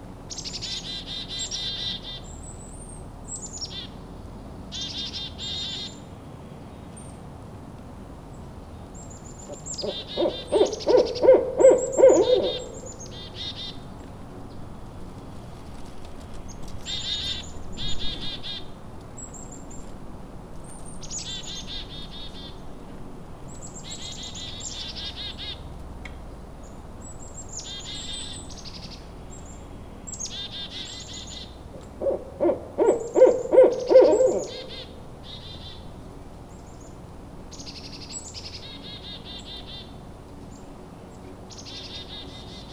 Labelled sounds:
Barred Owl (Strix varia)